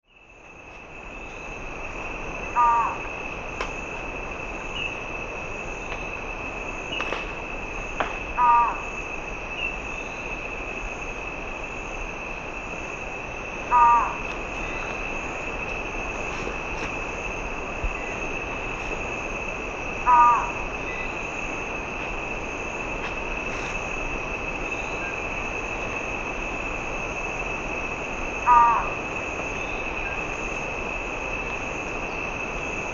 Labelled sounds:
Keel-billed Motmot (Electron carinatum)
- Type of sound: call
- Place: The Lodge at Pico Bonito, Honduras
- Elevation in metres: 150
- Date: 2008-03-15